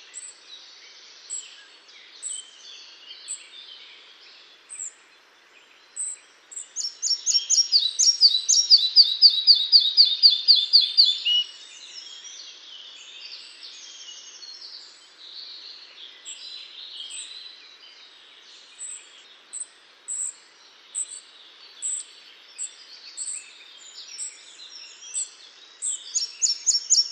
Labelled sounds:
Red-breasted Flycatcher (Ficedula parva)